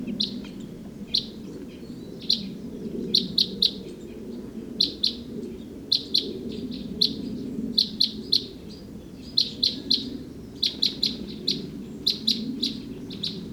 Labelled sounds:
Red Crossbill (Loxia curvirostra)
- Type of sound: flight call
- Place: Garmisch-Partenkirchen, Oberbayern, Bayern, Germany
- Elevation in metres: 700
- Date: 2014-04-26